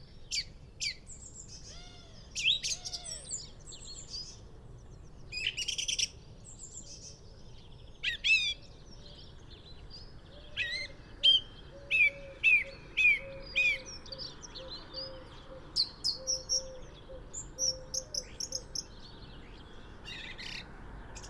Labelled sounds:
Song Thrush (Turdus philomelos)
- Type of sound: song